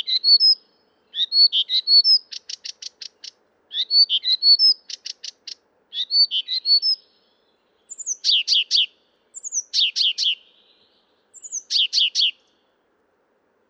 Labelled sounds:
Blyth's Reed Warbler (Acrocephalus dumetorum)
- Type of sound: song